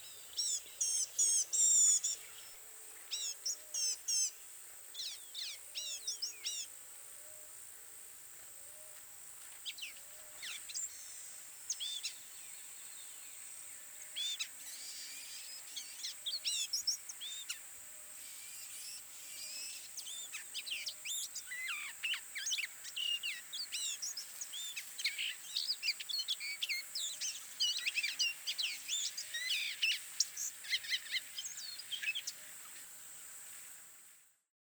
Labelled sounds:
Blue-grey Gnatcatcher (Polioptila caerulea)